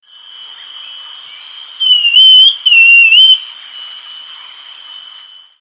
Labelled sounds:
Grey-headed Babbler (Stachyris poliocephala)
- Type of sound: song
- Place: Panti Bird Sanctuary, Johor, Malaysia
- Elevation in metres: 30
- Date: 2019-06-29 11:30